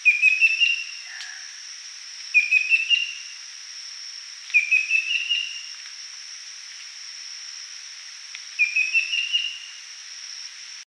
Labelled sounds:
Winchell's Kingfisher (Todiramphus winchelli)
- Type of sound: song